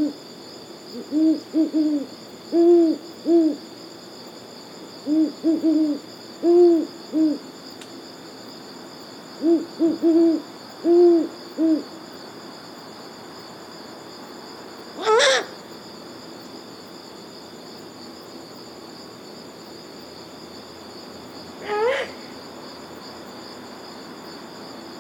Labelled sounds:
Great Horned Owl (Bubo virginianus)
- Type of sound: call